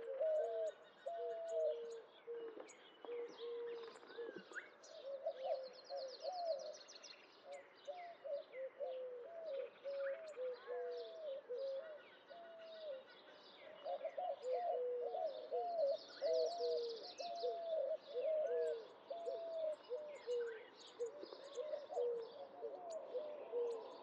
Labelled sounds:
Eurasian Collared Dove (Streptopelia decaocto)